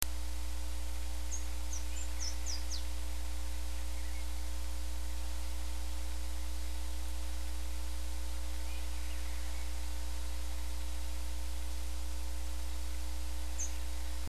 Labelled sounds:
Orange-headed Tanager (Thlypopsis sordida)
- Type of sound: call
- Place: RPPN Serra do Contente, Gravatá, Pernambuco, Brazil
- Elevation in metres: 720
- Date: 2009-02-08 16:30